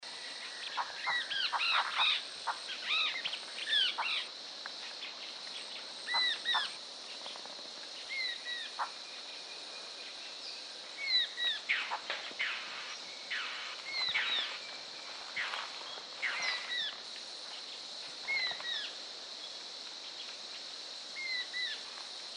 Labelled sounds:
Long-winged Antwren (Myrmotherula longipennis)
- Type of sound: call
- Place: Igarapé São José, Parque Nacional da Amazônia, Itaituba, Pará, Brazil
- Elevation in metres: 50
- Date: 2012-08-02 17:18
- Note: DCB 658-19e